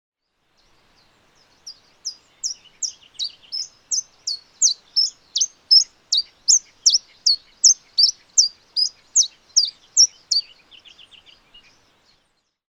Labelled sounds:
Mountain Chiffchaff (Phylloscopus sindianus)
- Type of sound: call
- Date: 2019-07-02 5:36